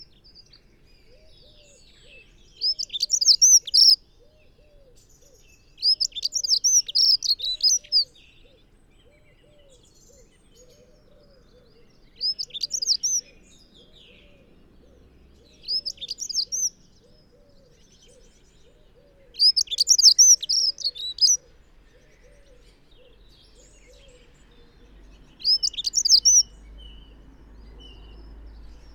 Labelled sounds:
Dunnock (Prunella modularis)
- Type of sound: song
- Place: Ryedale District (near Helperthorpe), North Yorkshire, England, United Kingdom
- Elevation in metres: 80
- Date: 2017-03-02 06:35